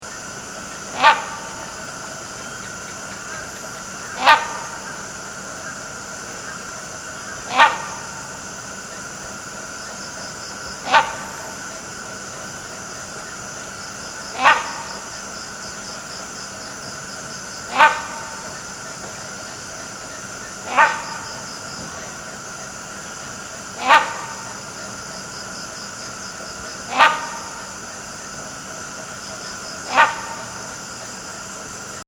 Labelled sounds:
Rhinoceros Hornbill (Buceros rhinoceros)
- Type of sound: song
- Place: Danum Valley Field Centre, Danum Valley, Sabah, Borneo, Malaysia
- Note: Two birds flying away